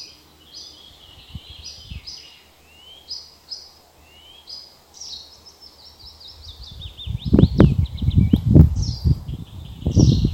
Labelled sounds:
Blyth's Reed Warbler (Acrocephalus dumetorum)
- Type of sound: song